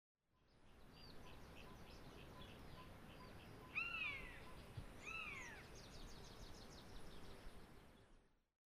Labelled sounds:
Red-necked Buzzard (Buteo auguralis)
- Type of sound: call
- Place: Babanki, Mezam, Northwest, Cameroon
- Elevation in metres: 2200
- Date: 2016-12-01 10:00